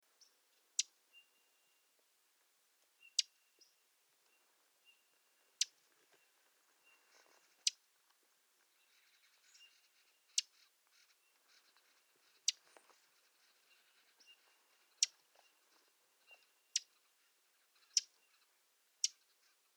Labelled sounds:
Lincoln's Sparrow (Melospiza lincolnii)
- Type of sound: call
- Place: Silver Creek, Cave Creek Canyon, Cochise County, Arizona, United States
- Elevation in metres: 1500
- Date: 2022-11-04 08:12